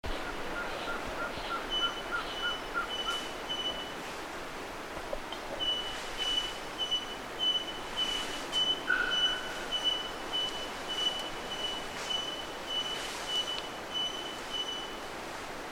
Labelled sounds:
Bare-throated Bellbird (Procnias nudicollis)
- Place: Jejui-mi, RN Bosque Mbaracayú, Canindeyú, Paraguay
- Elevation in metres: 180
- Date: 2023-07-13 11:00